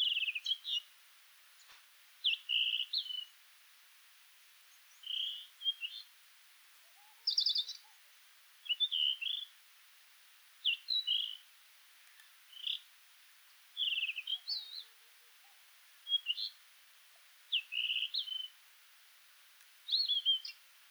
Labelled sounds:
Rufous-tailed Scrub Robin (Cercotrichas galactotes)
- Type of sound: song